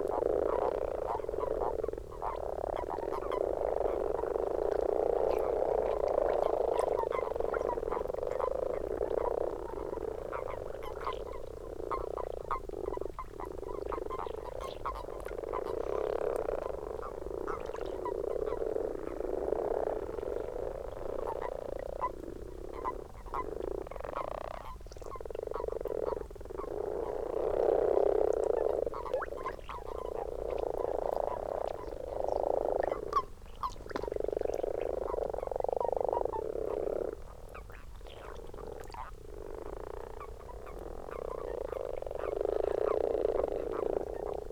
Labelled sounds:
Common Frog (Rana temporaria)
- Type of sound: advertisement call